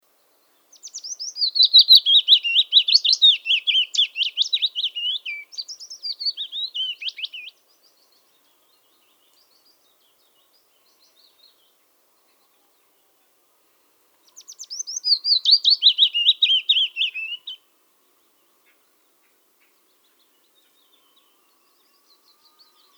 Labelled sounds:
Willow Warbler (Phylloscopus trochilus)
- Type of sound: song
- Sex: male
- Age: adult
- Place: Folldal, Hedmark, Norway
- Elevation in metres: 900
- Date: 2022-06-05 21:10